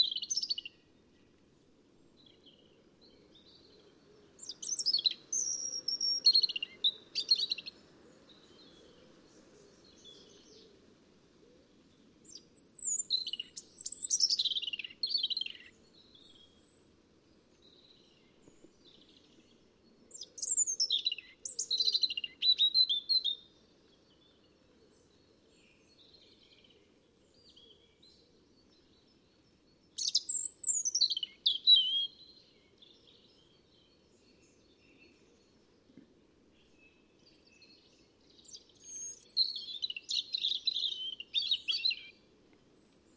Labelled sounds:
European Robin (Erithacus rubecula)
- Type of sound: song